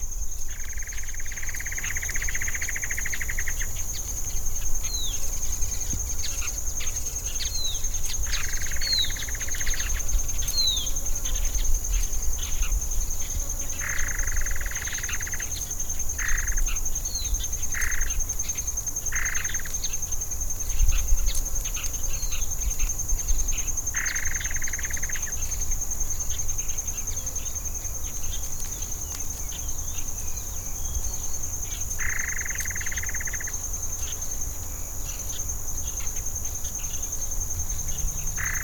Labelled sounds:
Great Antshrike (Taraba major)
- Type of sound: call
- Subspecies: major
- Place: Victoria, Entre Ríos, Argentina
- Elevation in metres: 10
- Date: 2022-03-17 11:15